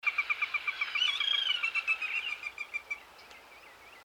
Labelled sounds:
Sora (Porzana carolina)
- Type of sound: call
- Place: Clemson University (near Clemson), Pickens County, South Carolina, United States
- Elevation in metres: 190
- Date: 2016-04-11 14:00